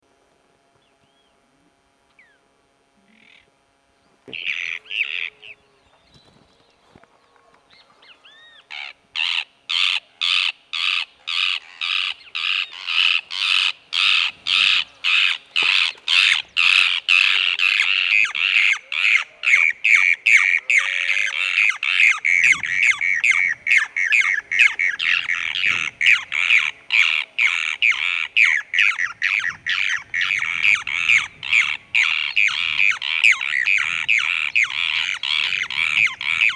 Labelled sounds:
Brown Cacholote (Pseudoseisura lophotes)
- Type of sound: song
- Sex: female, male
- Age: adult
- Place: Barra do Quaraí, Rio Grande do Sul, Brazil
- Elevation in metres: 50
- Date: 2019-11-25 07:00